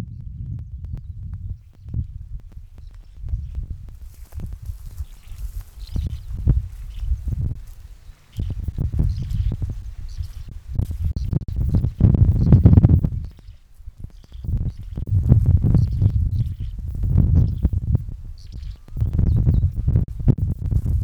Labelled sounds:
Long-tailed Fiscal (Lanius cabanisi)
- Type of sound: call, song
- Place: Kingolwira, Morogoro, Tanzania
- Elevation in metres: 500
- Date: 2012-07-17 11:50